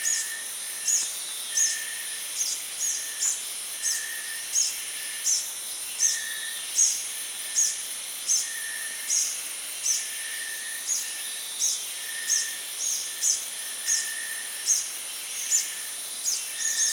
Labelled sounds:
Plain Sunbird (Anthreptes simplex)
- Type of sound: begging call